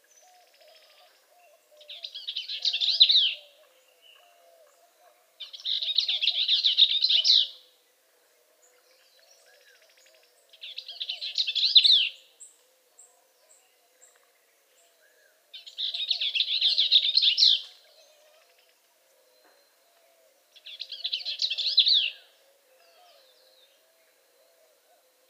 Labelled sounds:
Bell's Vireo (Vireo bellii)
- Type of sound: song